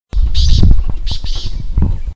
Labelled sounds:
Black Francolin (Francolinus francolinus)
- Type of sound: song
- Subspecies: melanonotus
- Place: Manas National Park, Assam, India
- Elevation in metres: 70
- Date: 2017-03-13 08:05